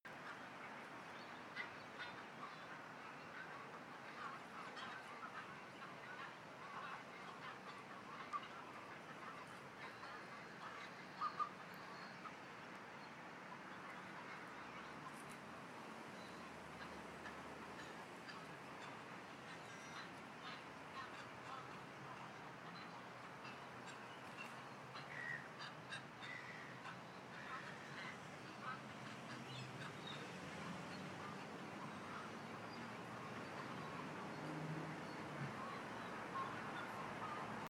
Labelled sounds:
Australian White Ibis (Threskiornis molucca)
- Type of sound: call
- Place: Coburg North, Moreland City, Victoria, Australia
- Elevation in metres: 60
- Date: 2020-06-04 07:45
- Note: A colony of birds calling from an island in the lake. The audio has been edited using audacity to reduce traffic noise